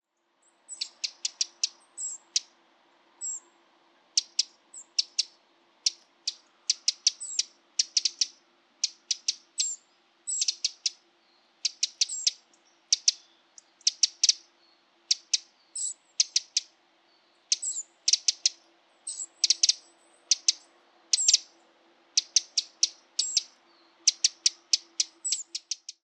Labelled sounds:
Eurasian Wren (Troglodytes troglodytes)
- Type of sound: begging call, call
- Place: Kåddis, Umeå, Västerbottens län, Sweden
- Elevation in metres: 60
- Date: 2023-09-24 08:00